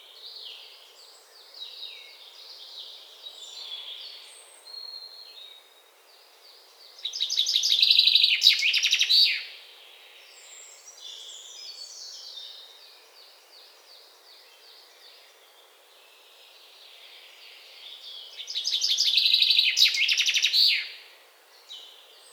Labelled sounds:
Common Chaffinch (Fringilla coelebs)